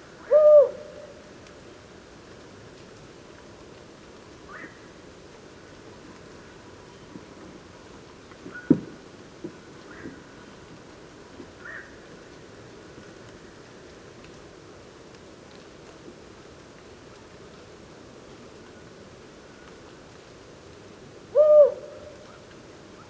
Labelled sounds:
Tawny Owl (Strix aluco)
- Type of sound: call